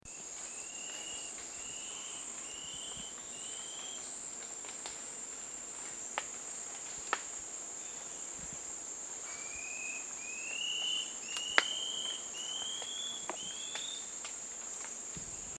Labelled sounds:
Xingu Scale-backed Antbird (Willisornis vidua)
- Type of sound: song
- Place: Novo Progresso, State of Pará, Brazil
- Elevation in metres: 260
- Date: 2019-06-18 07:30